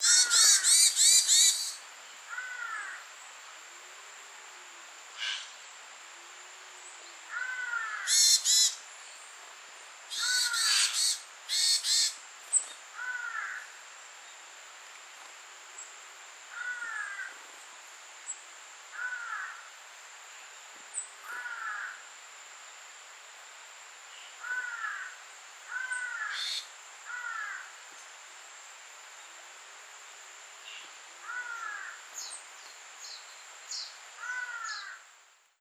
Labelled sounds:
Varied Tit (Sittiparus varius)
- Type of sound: call, subsong
- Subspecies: amamii
- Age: adult
- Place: Kinsakubaru, Amami-Oshima, Kagoshima Prefecture, Japan
- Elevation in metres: 320
- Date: 2014-08-30 09:30